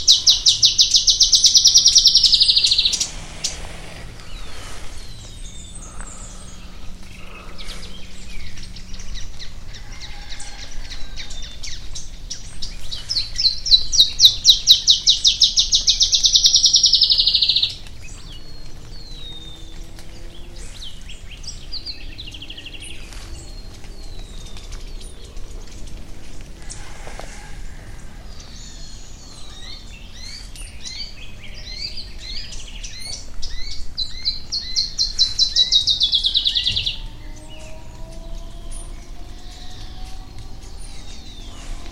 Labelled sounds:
Black-crested Warbler (Myiothlypis nigrocristata)
- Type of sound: song